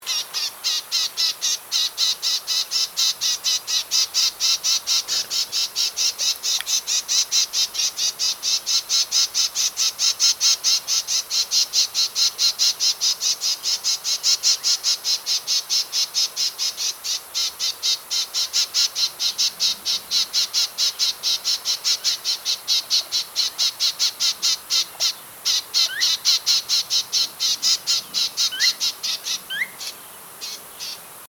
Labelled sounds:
Bell's Vireo (Vireo bellii)
- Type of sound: call
- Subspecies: arizonae
- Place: Date Creek Ranch (Private), Yavapai County, Arizona, United States
- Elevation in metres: 900
- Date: 2022-04-17 05:30